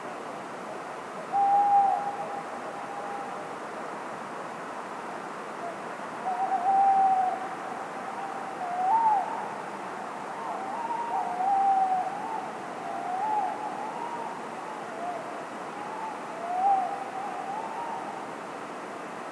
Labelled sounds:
Tawny Owl (Strix aluco)
- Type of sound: song
- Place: Montpellier, Hérault, Occitanie, France
- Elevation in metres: 30
- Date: 2020-04-06 05:08
- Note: During nocturnal migration recording. LS12 + Sennheiser ME66. Raw recording. 2 individuals